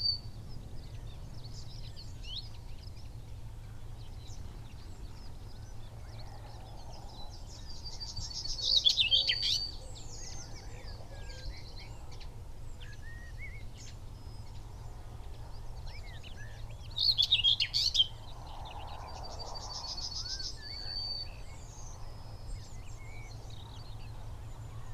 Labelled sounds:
Common Chiffchaff (Phylloscopus collybita)